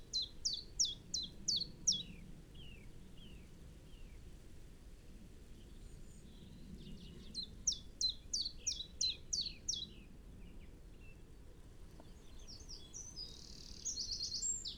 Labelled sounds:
Common Chiffchaff (Phylloscopus collybita)
- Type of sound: song